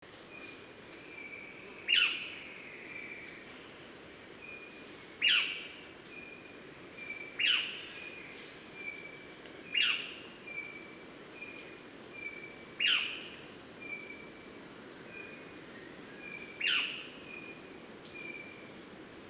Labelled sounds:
Australasian Figbird (Sphecotheres vieilloti)
- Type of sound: call
- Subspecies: flaviventris
- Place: East Barron, Queensland, Australia
- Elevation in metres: 700
- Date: 2011-11-03 17:30